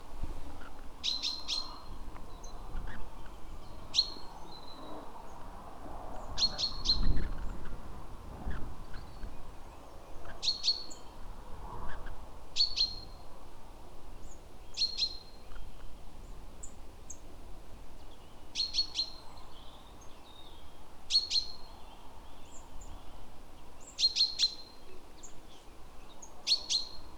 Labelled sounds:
Great Tit (Parus major)
- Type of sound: call
- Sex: male
- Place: Vouillé, Vienne, Nouvelle-Aquitaine, France
- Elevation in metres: 150
- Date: 2020-02-18 09:30